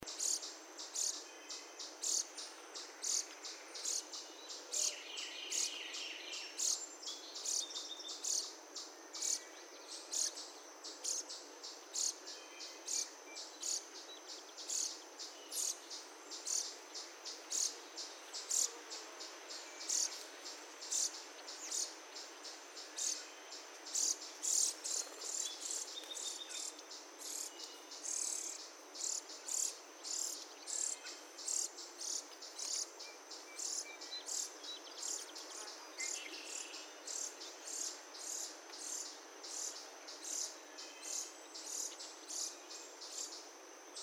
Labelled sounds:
Brown-headed Cowbird (Molothrus ater)
- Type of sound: call
- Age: juvenile
- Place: Huntingdon Valley, PA, United States
- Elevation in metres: 50
- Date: 2010-07-08
- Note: calls while being fed by Common Yellowthroat